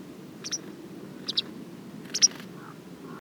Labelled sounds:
White Wagtail (Motacilla alba)
- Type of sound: flight call
- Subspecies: alba
- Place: Seelhausener See, Sachsen, Germany
- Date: 2013-08-30